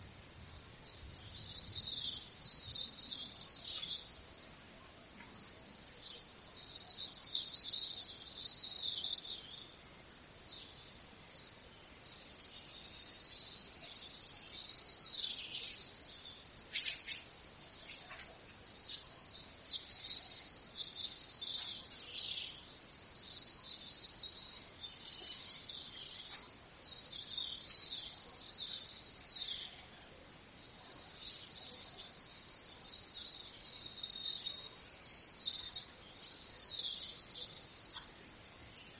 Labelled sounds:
Black-capped White-eye (Zosterops atricapilla)
- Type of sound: song
- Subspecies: atricapilla
- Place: Mount Kerinci, West Sumatra, Sumatra, Indonesia
- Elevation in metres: 2100
- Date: 2015-02-23 16:00